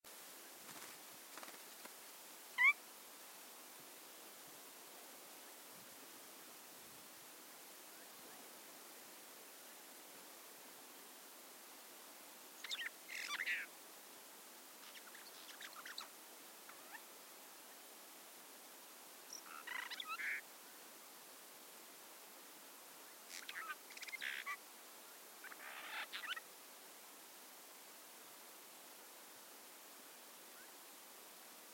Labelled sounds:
Phainopepla (Phainopepla nitens)
- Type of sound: call, song
- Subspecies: lepida
- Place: Newberry Mountains, Clark County, Nevada, United States
- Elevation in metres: 1300
- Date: 2013-01-30 07:45